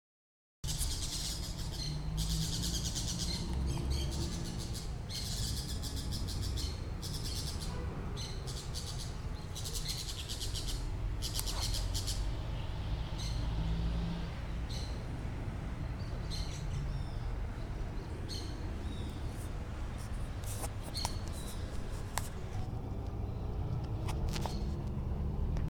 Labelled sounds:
Orange-chinned Parakeet (Brotogeris jugularis)
- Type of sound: call
- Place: Antioquia: Medellín botanical garden, 6.271, -75.564, Colombia
- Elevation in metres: 1500
- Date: 2013-10-15 10:52